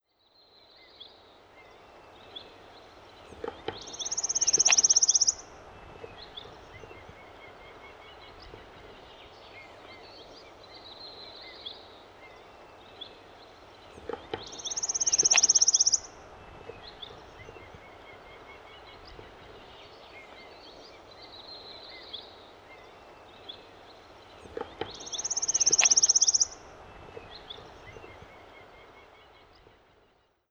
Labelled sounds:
Wood Warbler (Phylloscopus sibilatrix)
- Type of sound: song
- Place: Umeå Municipality, Västerbottens län, Sweden
- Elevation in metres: 0
- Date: 2021-05-16 16:00